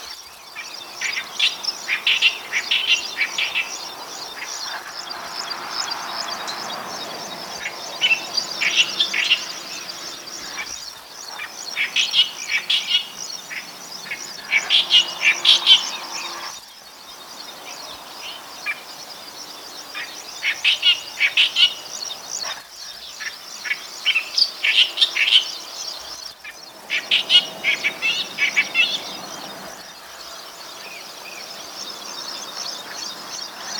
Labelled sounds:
Clamorous Reed Warbler (Acrocephalus stentoreus)
- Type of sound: song
- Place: Dead Sea Region, Be'er Sheva, South District, Israel
- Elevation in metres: -380
- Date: 2016-04-10 10:53